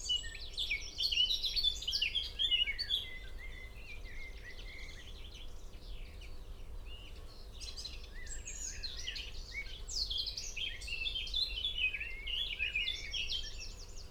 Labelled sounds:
Eurasian Blackcap (Sylvia atricapilla)
- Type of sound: song